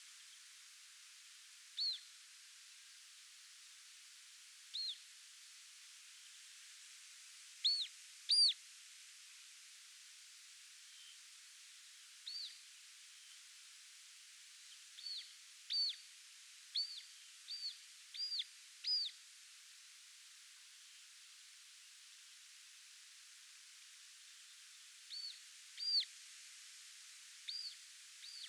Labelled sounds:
Hen Harrier (Circus cyaneus)
- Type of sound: begging call, flight call
- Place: Maisonneuve, Vienne, Nouvelle-Aquitaine, France
- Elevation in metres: 130
- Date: 2020-05-16 11:00